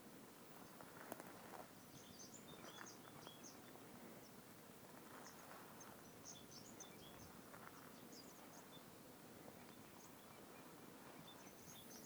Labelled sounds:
Two-banded Plover (Charadrius falklandicus)
- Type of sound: call